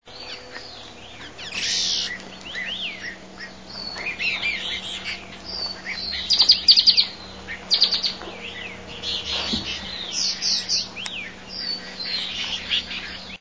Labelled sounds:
Steere's Liocichla (Liocichla steerii)
- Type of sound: call
- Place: Taiwan
- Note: fight call and flee